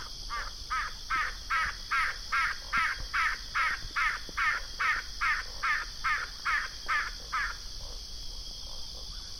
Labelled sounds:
Giant Snipe (Gallinago undulata)
- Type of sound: song
- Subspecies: gigantea
- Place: Caiçara, Piraí, Rio de Janeiro, Brazil
- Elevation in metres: 440
- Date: 2019-06-15 17:30